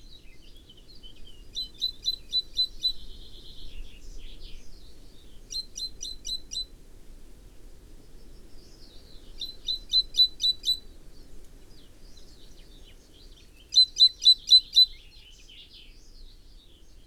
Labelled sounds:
Great Tit (Parus major)
- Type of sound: song